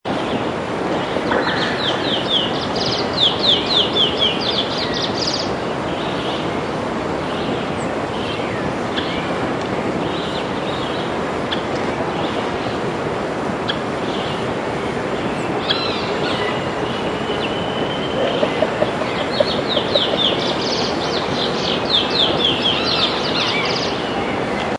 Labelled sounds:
Chestnut-bellied Seed Finch (Oryzoborus angolensis)
- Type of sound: song
- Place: Mata de Aldeia, Camaragibe, Pernambuco, Brazil
- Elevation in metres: 30
- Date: 2005-12-18 08:00